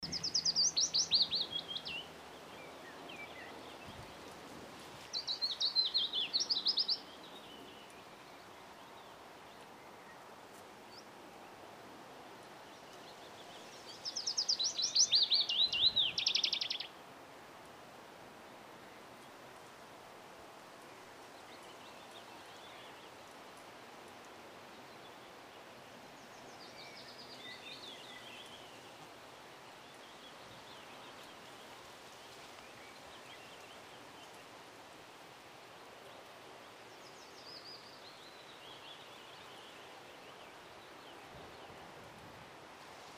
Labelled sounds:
Willow Warbler (Phylloscopus trochilus)
- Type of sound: song
- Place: Bentwoud, Zuid-Holland, Netherlands
- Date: 2010-05-31 18:42